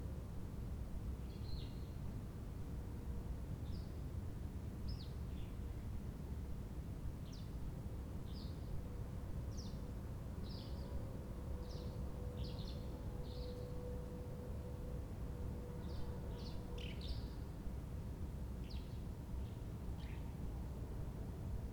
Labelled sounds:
Eurasian Skylark (Alauda arvensis)
- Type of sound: flight call, nocturnal flight call
- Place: Tarnos, Landes, Nouvelle-Aquitaine, France
- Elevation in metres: 40
- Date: 2018-10-19 03:00